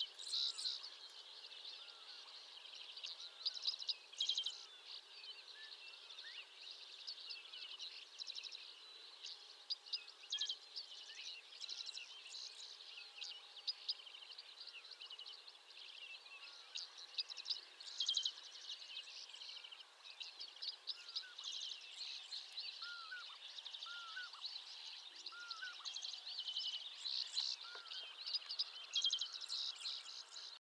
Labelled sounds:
Common Poorwill (Phalaenoptilus nuttallii)
- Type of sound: song